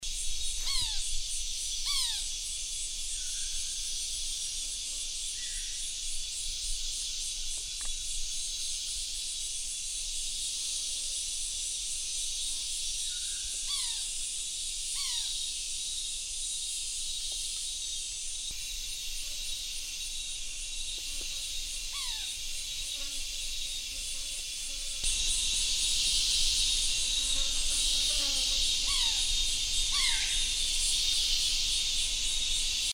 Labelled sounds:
Rufous-winged Woodpecker (Piculus simplex)
- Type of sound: call
- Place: El Chorogo, Puerto Armuelles, Chiriquí, Panama
- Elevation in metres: 300
- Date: 2010-02-16